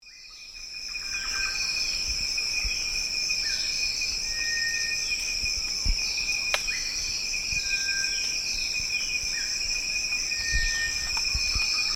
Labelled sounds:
Brown Illadopsis (Illadopsis fulvescens)
- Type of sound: song
- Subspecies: fulvescens
- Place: American University of Central Africa (AUCA), Equatorial Guinea
- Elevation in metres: 650
- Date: 2016-01-12 07:00
- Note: Calls given by bird foraging in midstorey. eBird checklist